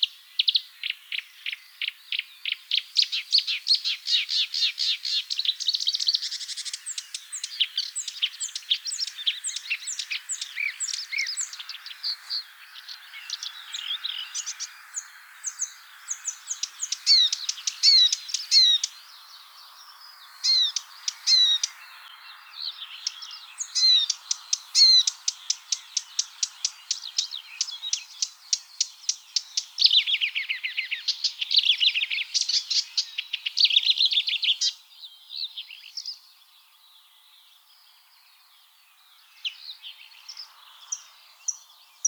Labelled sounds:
Marsh Warbler (Acrocephalus palustris)